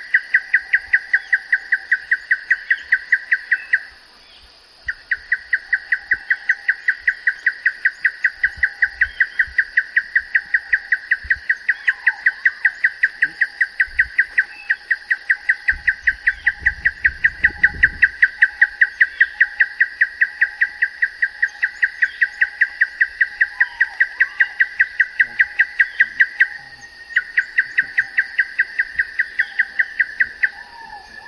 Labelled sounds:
Fagerskjeggfugl (Megalaima eximia)
- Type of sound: song